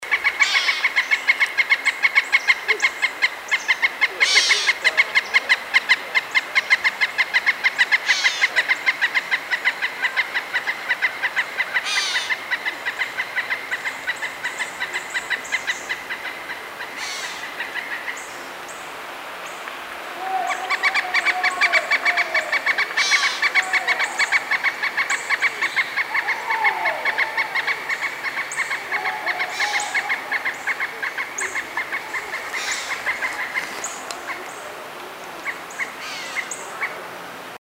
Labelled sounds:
Pileated Woodpecker (Dryocopus pileatus)
- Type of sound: call
- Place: New River Trail State Park, Galax, Virginia, United States
- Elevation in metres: 650
- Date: 2012-10-13 09:00